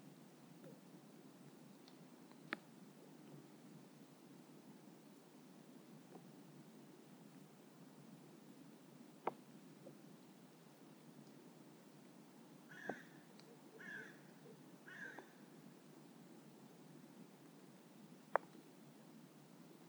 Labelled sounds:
Carrion Crow (Corvus corone)
- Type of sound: call